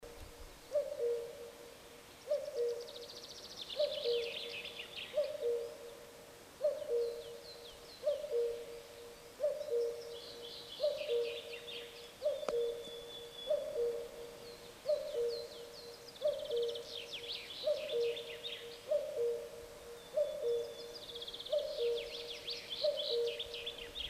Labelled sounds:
Common Cuckoo (Cuculus canorus)
- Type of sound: call, song
- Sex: male
- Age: adult
- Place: Comuna Pojorâta, Județul Suceava, Romania
- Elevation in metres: 1200
- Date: 2014-04-23 08:00